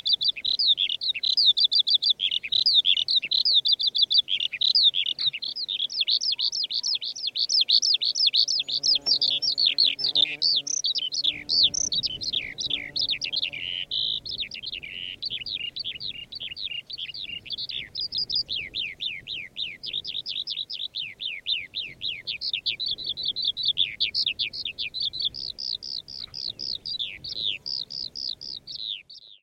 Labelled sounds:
Eurasian Skylark (Alauda arvensis)
- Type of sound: song